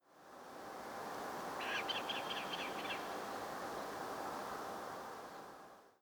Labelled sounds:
Great Spotted Cuckoo (Clamator glandarius)
- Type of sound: nocturnal flight call
- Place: Tarnos, Landes, Nouvelle-Aquitaine, France
- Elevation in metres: 40
- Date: 2024-04-28 01:30